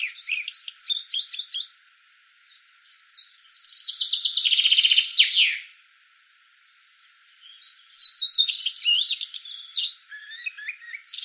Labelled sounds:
Common Redstart (Phoenicurus phoenicurus)